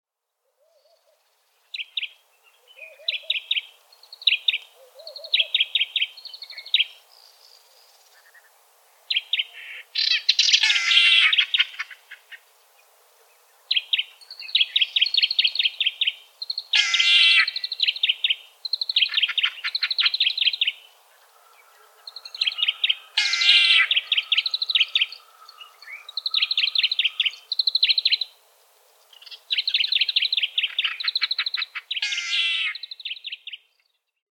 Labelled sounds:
Bar-throated Apalis (Apalis thoracica)
- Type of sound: song
- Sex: female, male
- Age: adult
- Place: City of Matlosana (near Klerksdorp), Southern DC, North West, South Africa
- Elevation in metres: 1400
- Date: 2021-06-19 07:00
- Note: Calling from well developed mixed thornveld against steep rocky hill. Female also calls with high cricket-like notes